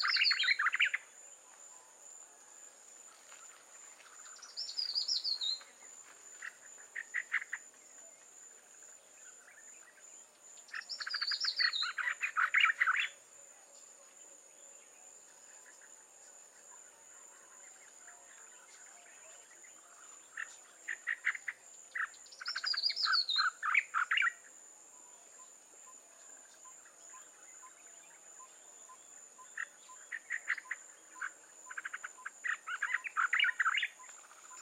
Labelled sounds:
Green Crombec (Sylvietta virens)
- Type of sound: song